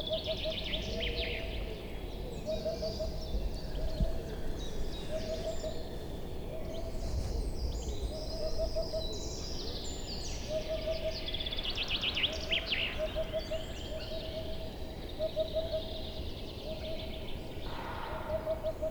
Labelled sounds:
Eurasian Hoopoe (Upupa epops)